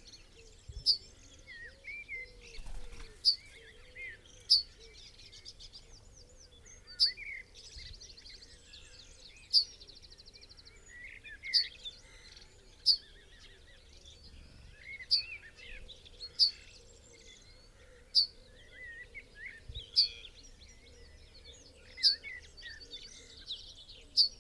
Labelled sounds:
Yellowhammer (Emberiza citrinella)
- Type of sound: song